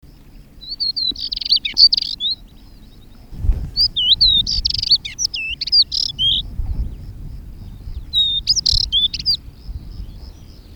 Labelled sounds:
Spectacled Warbler (Curruca conspicillata)
- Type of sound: song
- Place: Arles, Bouches-du-Rhone, Provence-Alpes-Côte d'Azur, France
- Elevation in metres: 0
- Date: 1995-05-03